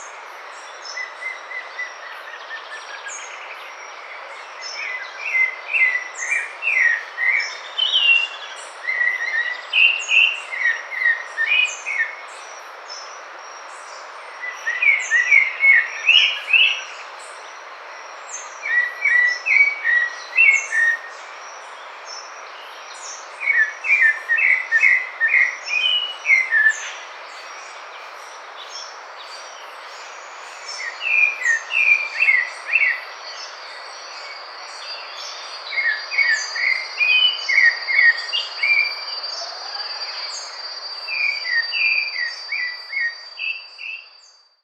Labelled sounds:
Pale-breasted Thrush (Turdus leucomelas)
- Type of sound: song